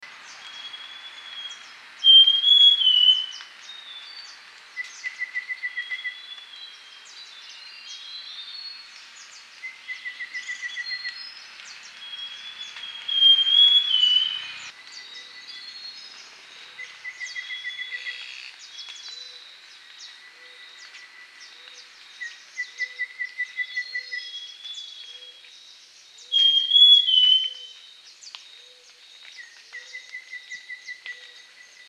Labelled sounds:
Spot-necked Babbler (Stachyris strialata)
- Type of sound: song
- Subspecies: strialata
- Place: Tapan Road, West Sumatra, Sumatra, Indonesia
- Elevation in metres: 900
- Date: 2016-07-08 06:52